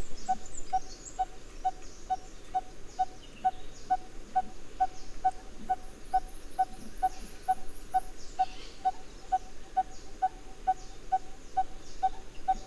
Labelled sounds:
Coppersmith Barbet (Psilopogon haemacephalus)
- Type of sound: call